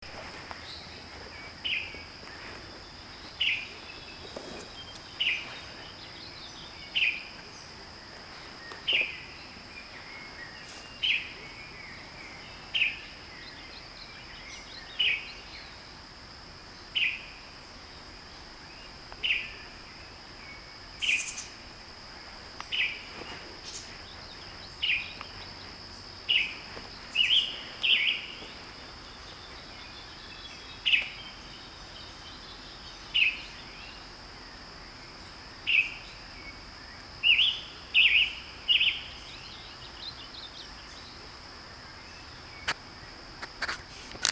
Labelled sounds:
Flame-colored Tanager (Piranga bidentata)
- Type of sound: call, song
- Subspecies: sanguinolenta
- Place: Aldea las Hojas, Area Protegida Trinacional [Trifinio] Montecristo, Ocotepeque, Honduras
- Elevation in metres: 2000
- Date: 2016-07-11 08:30